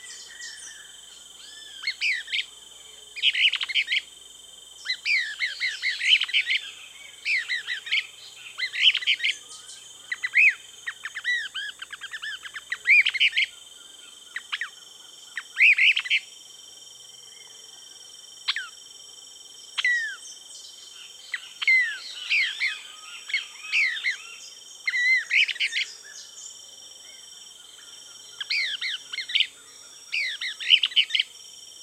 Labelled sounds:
Large Elaenia (Elaenia spectabilis)